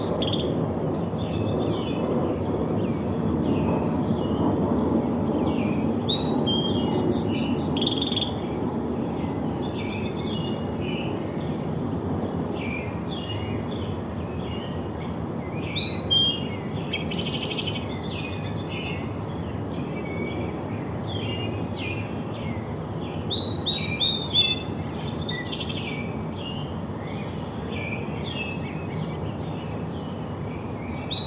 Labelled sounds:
Song Sparrow (Melospiza melodia)
- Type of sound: song